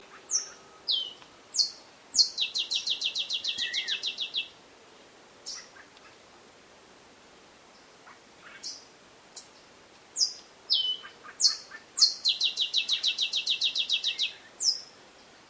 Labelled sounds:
Olive Sparrow (Arremonops rufivirgatus)
- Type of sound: song
- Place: RSP Quelantaro., Nicaragua
- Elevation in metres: 130
- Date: 2016-11-18 06:30